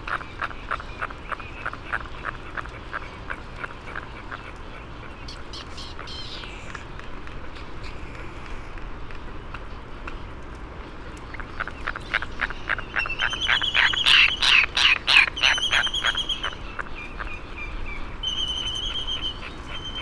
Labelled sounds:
White Tern (Gygis alba)
- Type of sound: call